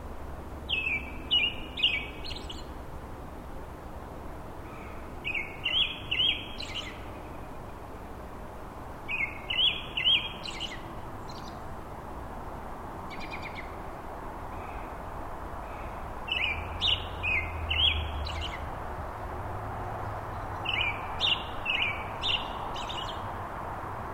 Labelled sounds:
American Robin (Turdus migratorius)
- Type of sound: song